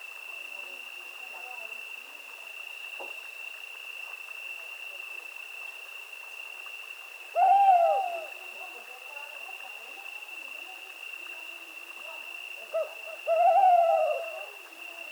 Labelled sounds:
Tawny Owl (Strix aluco)
- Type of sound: call